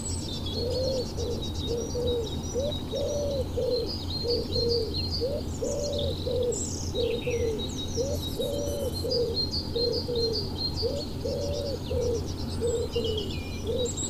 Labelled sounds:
Common Wood Pigeon (Columba palumbus)
- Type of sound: call
- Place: Loosbroek, Bernheze, Noord-Brabant, Netherlands
- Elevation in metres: 10
- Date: 2021-05-01 06:10